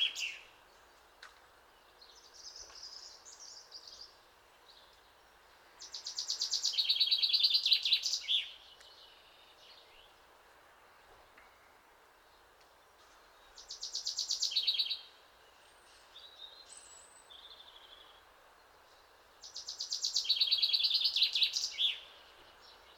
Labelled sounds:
Common Chaffinch (Fringilla coelebs)
- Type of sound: song